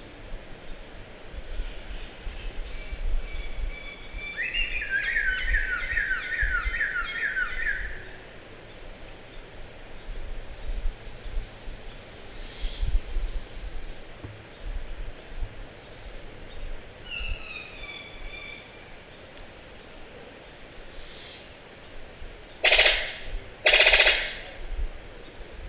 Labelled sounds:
Brown Sicklebill (Epimachus meyeri)
- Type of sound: call